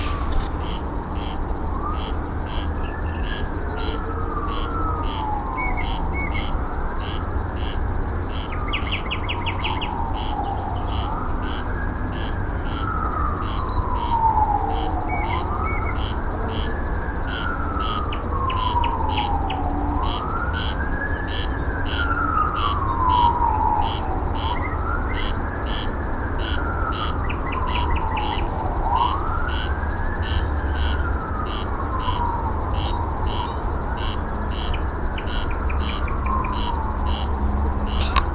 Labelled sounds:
River Warbler (Locustella fluviatilis)
- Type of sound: song
- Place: Warszawa, Warszawa, mazowieckie, Poland
- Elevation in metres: 80
- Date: 2019-06-02 00:00